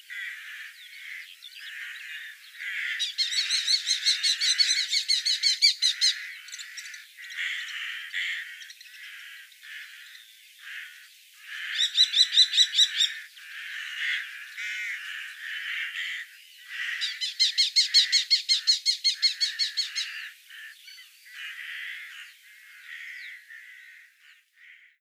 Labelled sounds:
Red-footed Falcon (Falco vespertinus)
- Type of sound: call